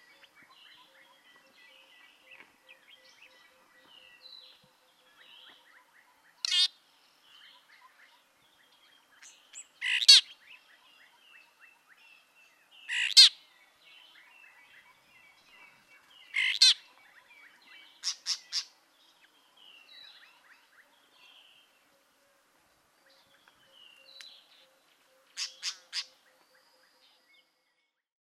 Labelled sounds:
Glossy-backed Drongo (Dicrurus divaricatus)
- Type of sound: song